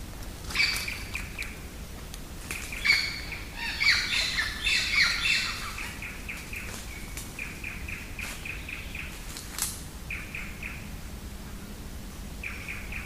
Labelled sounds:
Orange-winged Amazon (Amazona amazonica)
- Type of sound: group